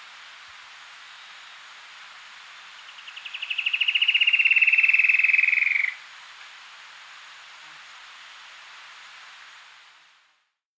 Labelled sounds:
Leaden Antwren (Myrmotherula assimilis)
- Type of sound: song